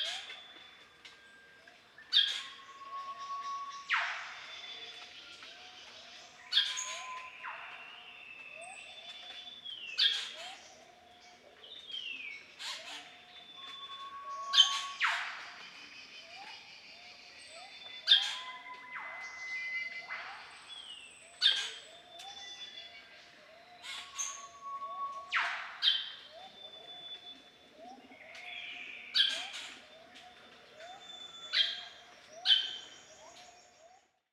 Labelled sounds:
Rufous Shrikethrush (Colluricincla rufogaster)
- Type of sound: call